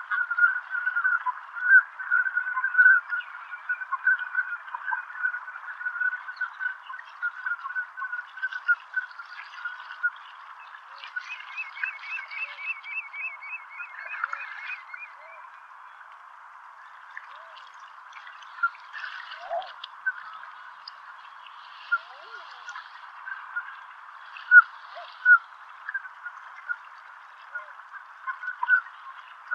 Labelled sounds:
Common Scoter (Melanitta nigra)